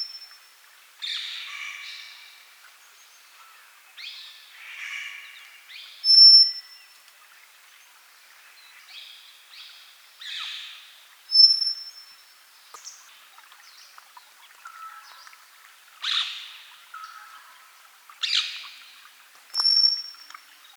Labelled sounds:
Malabar Whistling Thrush (Myophonus horsfieldii)
- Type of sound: call